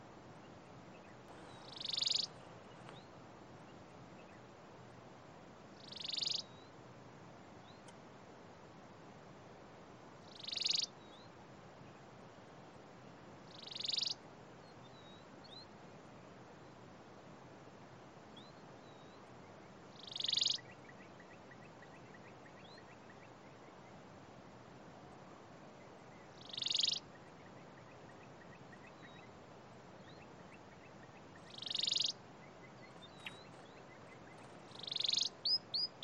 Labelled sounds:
Grey-backed Cisticola (Cisticola subruficapilla)
- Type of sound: call
- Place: Grahamstown, Western District, Eastern Cape, South Africa
- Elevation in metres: 650
- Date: 2017-02-05 07:00
- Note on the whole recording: Bird seen sitting on top of a small bush and calling early in the morning in mid summer